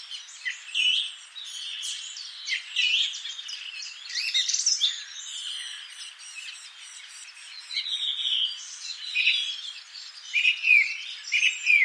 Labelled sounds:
Song Thrush (Turdus philomelos)
- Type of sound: song